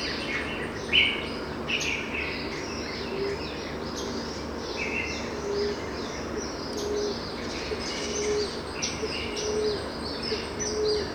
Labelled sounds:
Common Emerald Dove (Chalcophaps indica)
- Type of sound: song